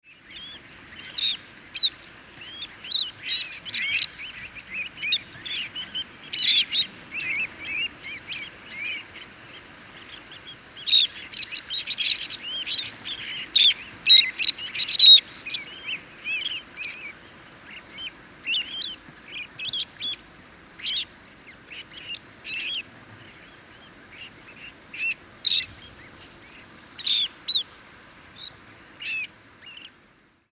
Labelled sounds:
Dunlin (Calidris alpina)
- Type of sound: Fouraging calls
- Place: Jerup Strand, Frederikshavn Municipality, North Denmark Region, Denmark
- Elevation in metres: 0
- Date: 2021-08-19 10:30
- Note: Fouraging calls from 200 both adult and young Dunlins on the beach. Noise from waves and wind, filtered. Parbola, DPA 4060, MixPre 3II